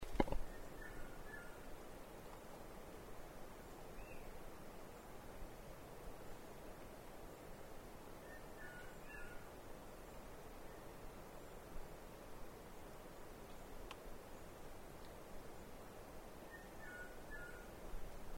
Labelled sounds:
Yellow-breasted Antpitta (Grallaria flavotincta)
- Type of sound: song
- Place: Reserva Natural Mesenia - Paramillo, Colombia
- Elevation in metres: 2375
- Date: 2013-07-13 11:00